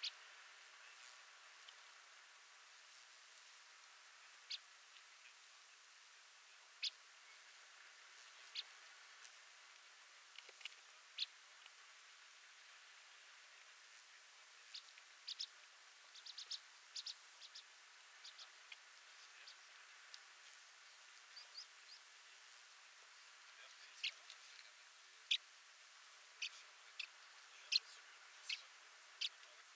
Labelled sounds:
European Rock Pipit (Anthus petrosus)